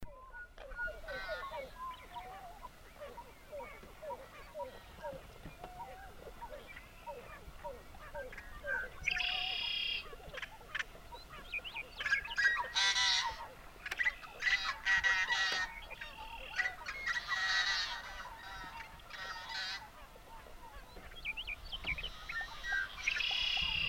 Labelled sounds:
Pied-billed Grebe (Podilymbus podiceps)
- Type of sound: song
- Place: Cattail marsh Route 8, Fort Belknap Res, Blaine County, Montana, United States
- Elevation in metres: 800
- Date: 2016-05-05 14:08